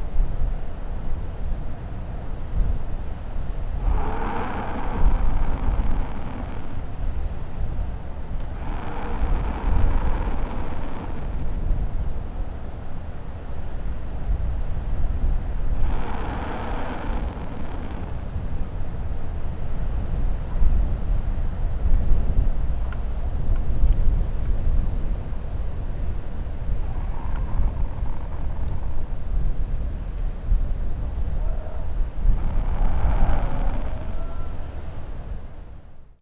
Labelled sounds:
Turkey Vulture (Cathartes aura)